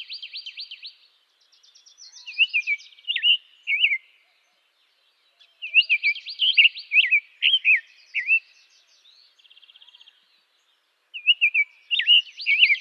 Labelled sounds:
Summer Tanager (Piranga rubra)
- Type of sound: song